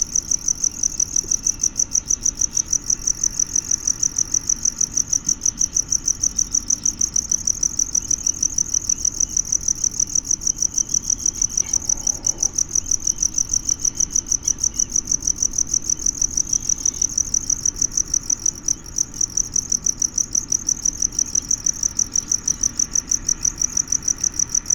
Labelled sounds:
Indian House Cricket (Gryllodes sigillatus)
- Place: Sand Island Midway Atoll, United States
- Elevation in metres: 10
- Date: 2012-03-12 21:52
- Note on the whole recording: Trpoical house cricket ... indian house cricket .... creature recorded down utility channel ... creature identified by xc member ... forum topic xc53260